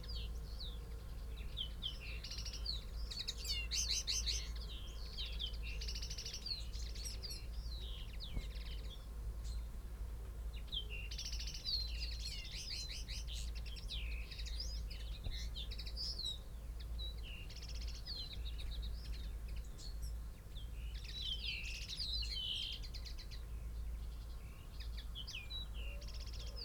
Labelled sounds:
Common Linnet (Linaria cannabina)
- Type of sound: song